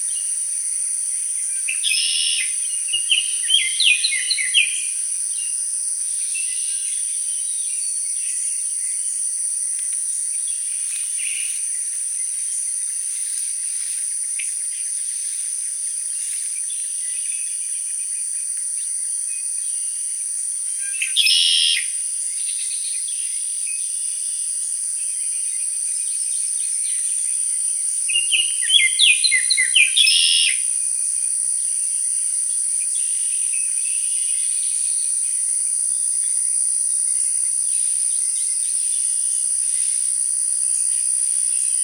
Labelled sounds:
Baltimore Oriole (Icterus galbula)